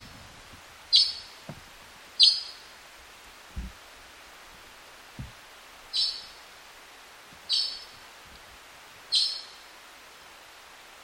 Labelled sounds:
Sri Lanka Blue Magpie (Urocissa ornata)
- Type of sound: call
- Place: Badulla, Uva Province, Sri Lanka
- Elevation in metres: 850
- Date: 2014-12-13 09:00